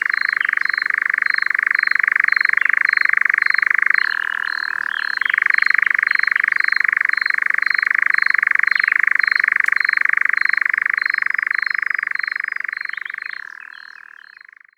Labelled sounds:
European Nightjar (Caprimulgus europaeus)
- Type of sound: song